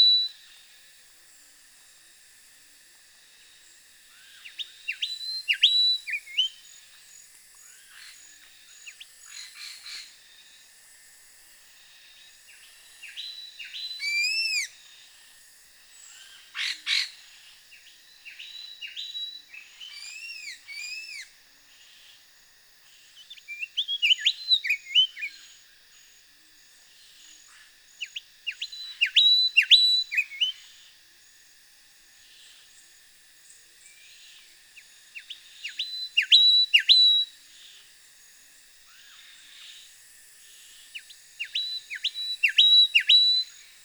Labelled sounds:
Drab Whistler (Pachycephala griseonota)
- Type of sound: song